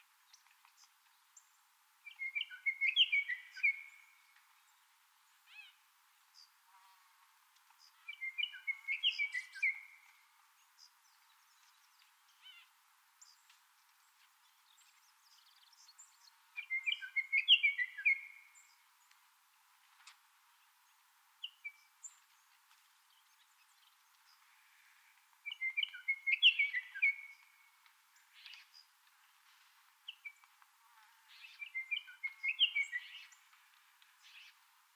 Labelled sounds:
Scott's Oriole (Icterus parisorum)